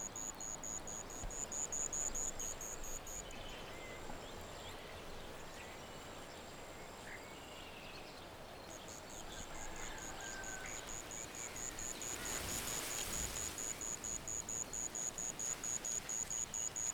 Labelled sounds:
Reed Cricket (Natula averni)
- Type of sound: calling song